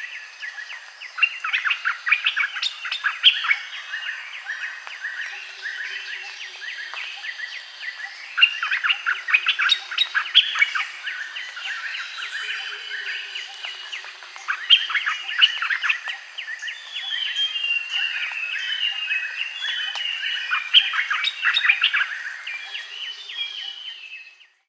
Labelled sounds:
Stripe-throated Bulbul (Pycnonotus finlaysoni)